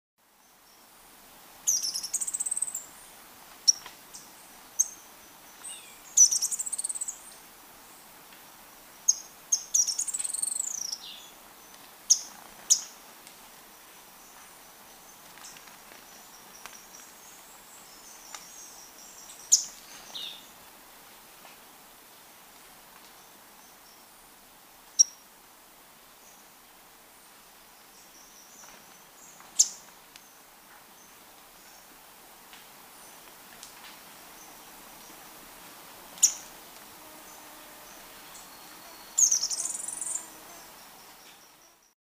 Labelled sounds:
Handsome Flycatcher (Nephelomyias pulcher)
- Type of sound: call, song
- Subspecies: pulcher
- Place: Esmeraldas: San Vicente Alto, Cordillera de Lachas, Cotacachi-Cayapas Ecological Reserve, Ecuador
- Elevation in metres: 1750
- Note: Moore et al. 2013: Bird Sounds of Ecuador DVD Family group